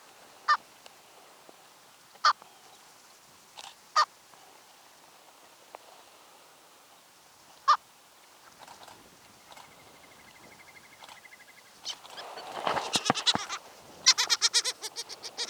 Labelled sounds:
Parasitic Jaeger (Stercorarius parasiticus)
- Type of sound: alarm call, call, flight call, song
- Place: Eastern Region, Iceland
- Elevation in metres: 10
- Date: 2018-08-02 20:00